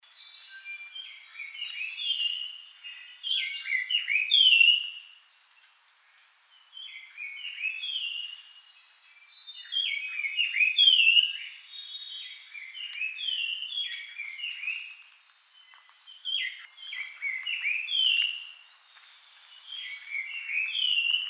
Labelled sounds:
Nava's Wren (Hylorchilus navai)
- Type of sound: song
- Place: Reserva de la Biosfera Selva el Ocote, Chiapas, Mexico
- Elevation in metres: 800
- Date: 2015-03-20 09:14